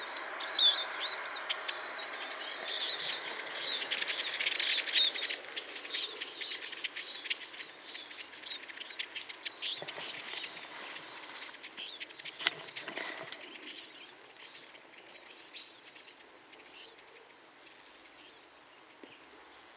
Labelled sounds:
Eurasian Siskin (Spinus spinus)
- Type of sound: call, flight call
- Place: Ouessant, Finistère, Bretagne, France
- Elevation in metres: 30
- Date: 2017-11-01 09:00